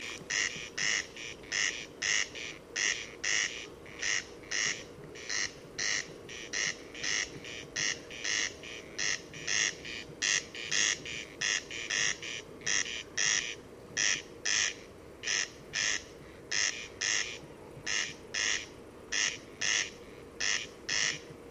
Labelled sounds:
Corn Crake (Crex crex)
- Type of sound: call
- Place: Bemmel, Lingewaard, Gelderland, Netherlands
- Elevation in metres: 10
- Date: 2018-06-16 00:05